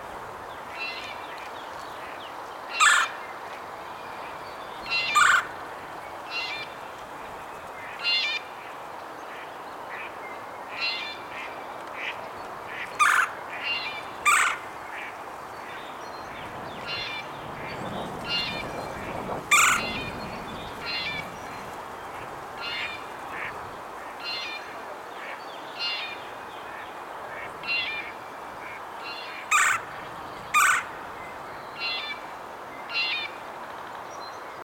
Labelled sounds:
Red-bellied Woodpecker (Melanerpes carolinus)
- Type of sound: call